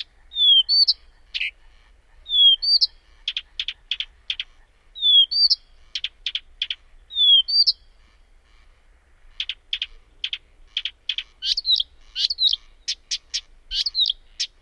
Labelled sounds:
Blyth's Reed Warbler (Acrocephalus dumetorum)
- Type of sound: song